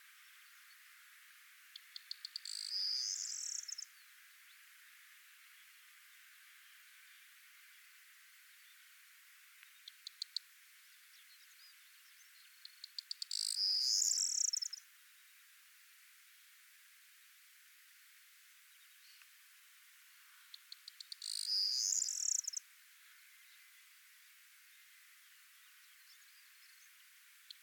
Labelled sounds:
Corn Bunting (Emberiza calandra)
- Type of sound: song